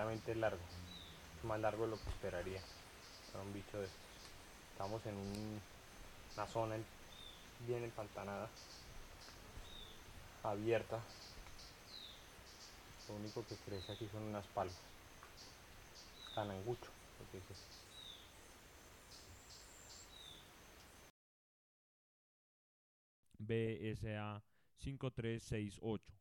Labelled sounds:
Black-throated Antbird (Myrmophylax atrothorax)